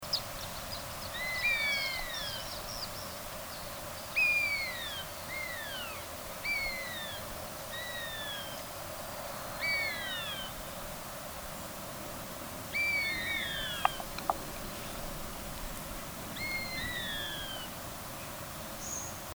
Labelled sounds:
Buff-bellied Puffbird (Notharchus swainsoni)
- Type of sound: call
- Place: Monte Alegre, Telêmaco Borba, Paraná, Brazil
- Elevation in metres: 850
- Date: 2012-07-29 09:00
- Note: FNJV 29647 - Casa da Floresta